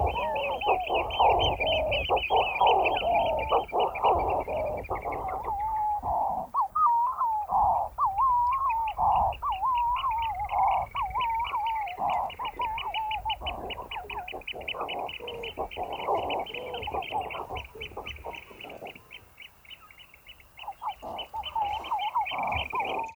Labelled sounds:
Manx Shearwater (Puffinus puffinus)
- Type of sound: Nest burrow calls